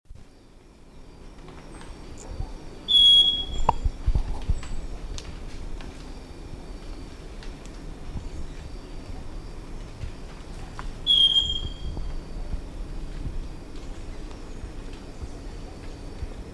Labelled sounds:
Southern Nightingale-Wren (Microcerculus marginatus)
- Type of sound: song
- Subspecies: marginatus
- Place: Estación La Pradera (parte alta), Colombia
- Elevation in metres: 1450
- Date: 2001-07-21